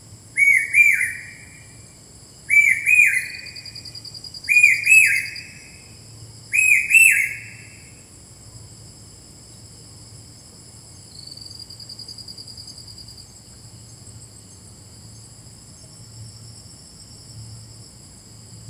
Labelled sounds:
Common Hawk-Cuckoo (Hierococcyx varius)
- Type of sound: call